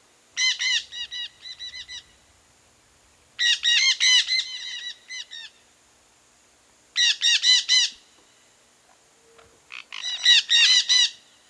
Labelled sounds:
Jandaya Parakeet (Aratinga jandaya)